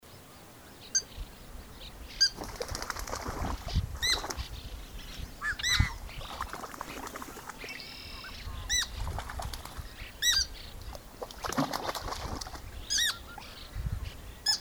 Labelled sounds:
Sora (Porzana carolina)
- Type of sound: call
- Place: Sierra Valley, Plumas County, California, United States
- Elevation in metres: 1500
- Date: 2017-06-05 09:20
- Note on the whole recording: long series of "keek" calls (using terminology of Pieplow 2017) from I believe, two or more birds in a possibly aggressive interaction. Also possible that the birds were reacting to my presence, but the calls were heard initially from a longer distance and did not seem to change as I approached the spot. In spite of birds being VERY close (less than 3 meters) and moving about, I never actually saw them. Pieplow notes this call given mainly during breeding season, possibly in alarm